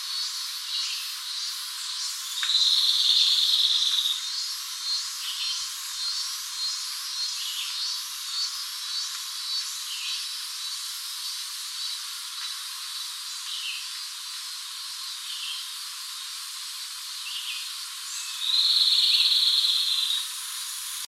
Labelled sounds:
Scalloped Antbird (Myrmoderus ruficauda)
- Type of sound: song